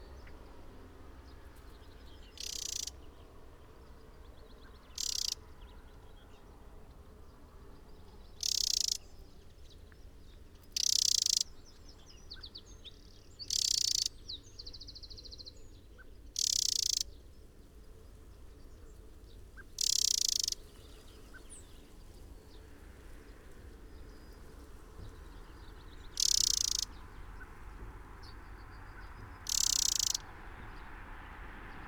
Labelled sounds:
Eurasian Wren (Troglodytes troglodytes)
- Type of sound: call
- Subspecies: troglodytes
- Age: adult
- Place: Ryedale District, (near Helperthorpe), North Yorkshire, England, United Kingdom
- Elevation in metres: 90
- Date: 2020-07-11 08:23
- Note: Wren call ... dpa 4060s in parabolic to MIxPre3 ... not edited ... background noise